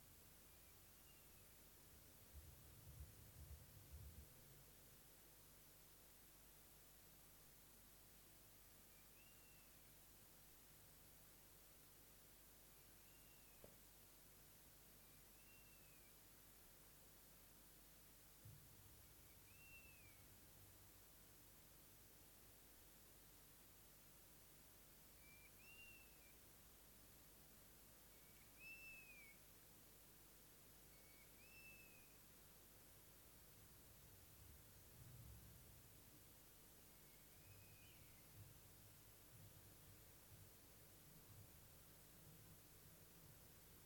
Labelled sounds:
European Golden Plover (Pluvialis apricaria)
- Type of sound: nocturnal flight call
- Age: adult
- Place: Rùm, Highland Council, Scotland, United Kingdom
- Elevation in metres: 10
- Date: 2021-04-26 22:32